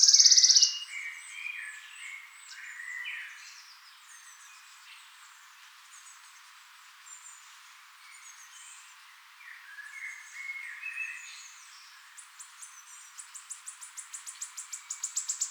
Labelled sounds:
Wood Warbler (Phylloscopus sibilatrix)
- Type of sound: song